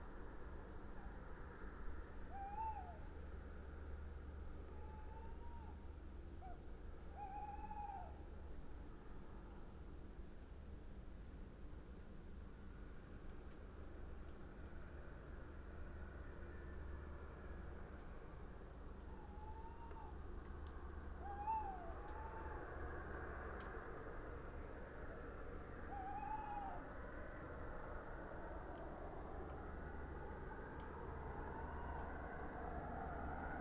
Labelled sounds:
Tawny Owl (Strix aluco)
- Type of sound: call
- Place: Ryedale District, (near Helperthorpe), North Yorkshire, England, United Kingdom
- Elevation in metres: 90
- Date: 2020-09-18 05:42